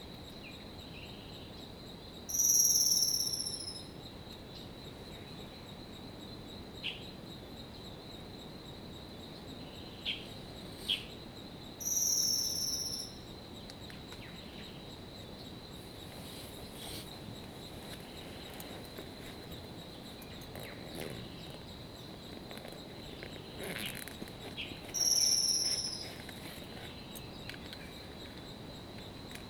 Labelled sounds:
Melanesian Thicketbird (Cincloramphus whitneyi)
- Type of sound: song
- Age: adult
- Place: Espiritu Santo (near Nokowula), Sanma Province, Vanuatu
- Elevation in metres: 1300
- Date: 2021-08-29 6:02